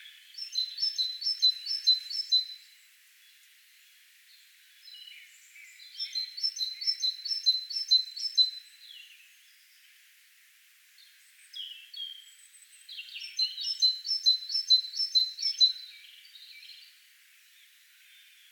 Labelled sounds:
Great Tit (Parus major)
- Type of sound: song
- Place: Buros, Pyrénées-Atlantiques, Nouvelle-Aquitaine, France
- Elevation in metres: 200
- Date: 2021-04-12 12:00